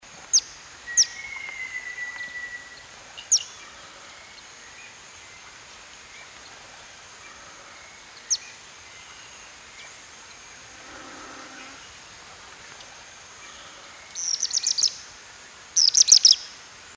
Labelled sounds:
Grey-rumped Swift (Chaetura cinereiventris)
- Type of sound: flight call, song
- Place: Cristalino Jungle Lodge, MT, Brazil
- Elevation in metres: 260
- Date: 1997-09-01 16:37
- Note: over Rio Cristalino